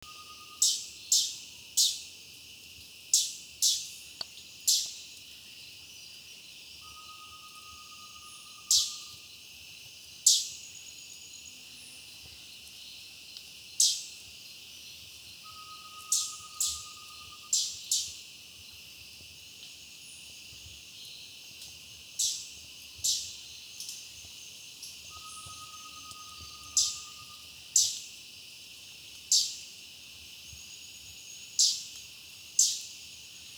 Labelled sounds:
Wedge-billed Woodcreeper (Glyphorynchus spirurus)
- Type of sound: alarm call
- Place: Açailândia, Açailândia, Maranhão, Brazil
- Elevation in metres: 240
- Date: 2019-02-20 05:30
- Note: FCF 2631